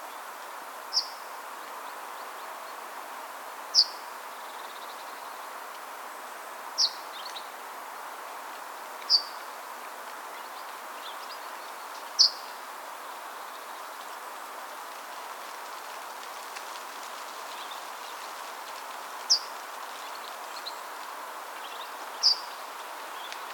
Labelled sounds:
Yellowhammer (Emberiza citrinella)
- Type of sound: call